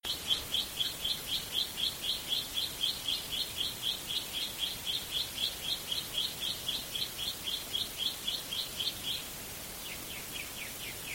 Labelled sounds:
Grey-breasted Spiderhunter (Arachnothera modesta)
- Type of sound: call, song
- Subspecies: concolor
- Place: Mount Kerinci, West Sumatra, Sumatra, Indonesia
- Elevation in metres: 2100
- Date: 2015-02-26 10:00